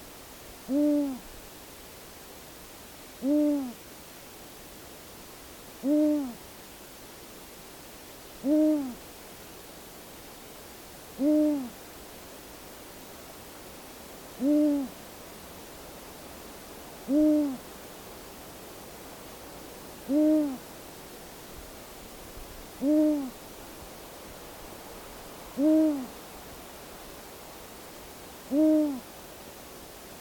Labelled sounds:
Long-eared Owl (Asio otus)